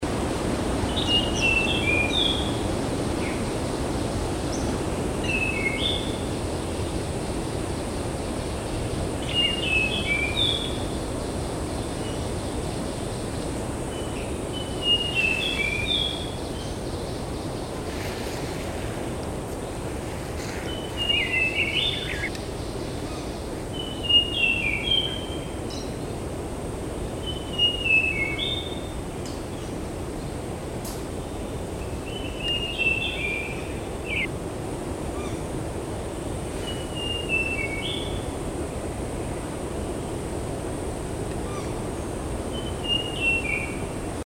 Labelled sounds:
Olive-flanked Ground Robin (Cossypha anomala)
- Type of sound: song
- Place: Chowo Forest patch, Nyika NP, Malawi
- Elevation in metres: 2200
- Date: 2017-11-30 10:30